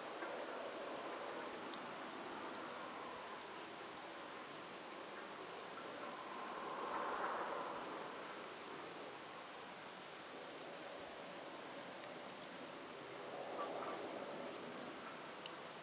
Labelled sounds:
Common Firecrest (Regulus ignicapilla)
- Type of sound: alarm call?